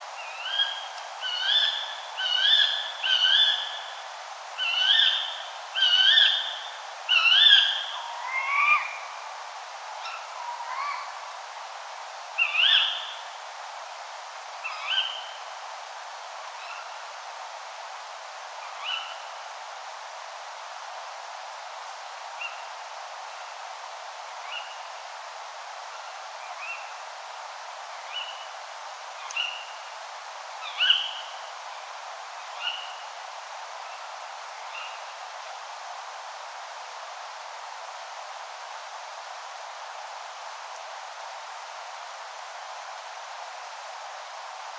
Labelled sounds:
Tawny Owl (Strix aluco)
- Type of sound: call
- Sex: female
- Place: Augsburg-Siebenbrunn - KrKoWi, Germany
- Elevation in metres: 490
- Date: 2012-09-28
- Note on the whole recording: in mixed forest -- sound was trapped habi: 'KrKoWi'